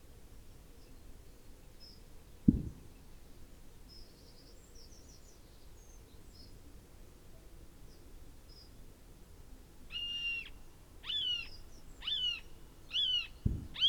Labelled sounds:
Common Buzzard (Buteo buteo)
- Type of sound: call